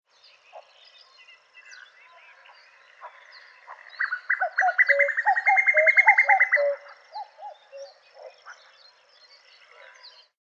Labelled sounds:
Common Cuckoo (Cuculus canorus)
- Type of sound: call
- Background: Rietgors)
- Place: Achterhaven Zeebrugge, West-Vlaanderen, Belgium
- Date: 2008-05-18 05:10
- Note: Interaction of two birds, higher-pitched series presumably of female